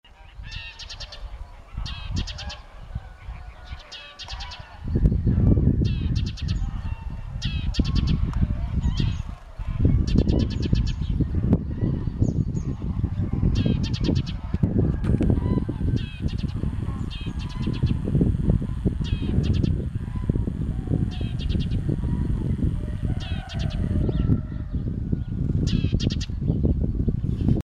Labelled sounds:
Great Tit (Parus major)
- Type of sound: call
- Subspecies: major
- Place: Toky, Pidvolochys'kyi district, Ternopil's'ka oblast, Ukraine
- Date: 2014-02-20